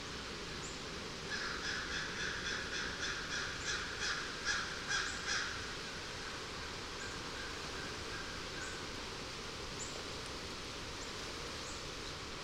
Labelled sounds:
American Crow (Corvus brachyrhynchos)
- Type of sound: call
- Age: adult
- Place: Kansas Township (near Carlock), Woodford County, Illinois, United States
- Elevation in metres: 240
- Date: 2019-12-24 13:00
- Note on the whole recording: The crows were chasing and mobbing a barred owl that I had flushed from its roost